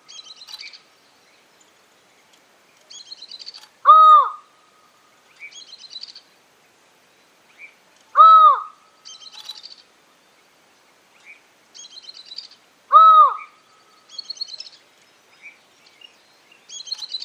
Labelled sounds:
Collared Forest Falcon (Micrastur semitorquatus)
- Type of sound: song